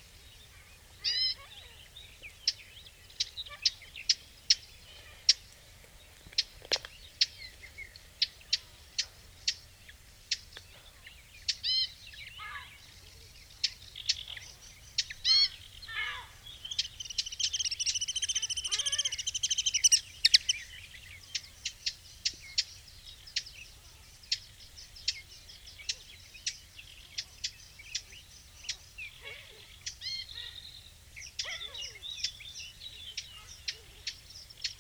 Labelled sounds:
Eurasian Blackcap (Sylvia atricapilla)
- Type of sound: alarm call